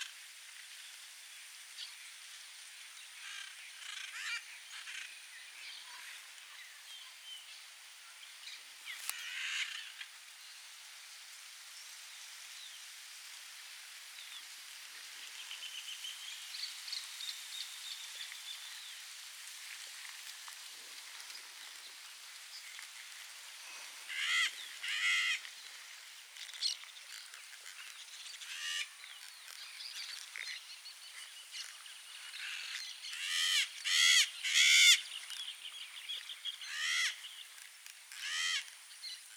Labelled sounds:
Golden-collared Macaw (Primolius auricollis)
- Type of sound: call